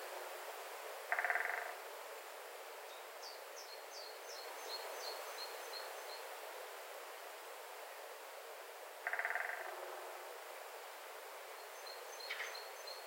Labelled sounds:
Great Spotted Woodpecker (Dendrocopos major)
- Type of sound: drumming